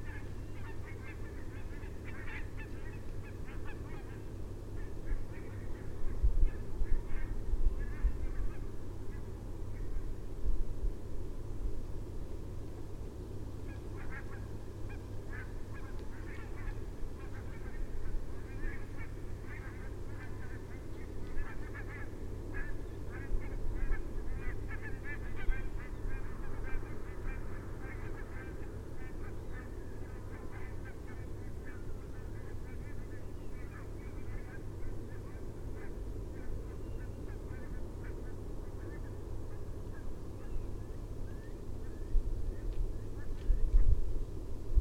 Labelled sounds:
Barnacle Goose (Branta leucopsis)